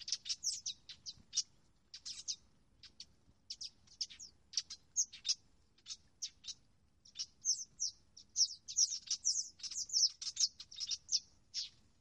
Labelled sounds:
Black-headed Weaver (Ploceus melanocephalus)